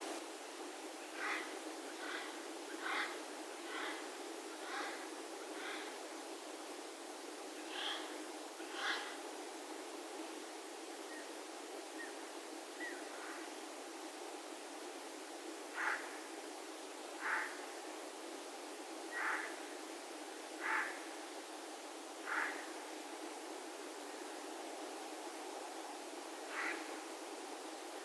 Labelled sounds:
Eurasian Jay (Garrulus glandarius)
- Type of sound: call
- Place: Siebentischwald, Augsburg, Bavarian Swabia, Bavaria -weLAGERÄ-kl.tan, Germany
- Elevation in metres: 500
- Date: 2016-04-11 16:30
- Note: "differ. calls" -- in mixed forest - sound was trapped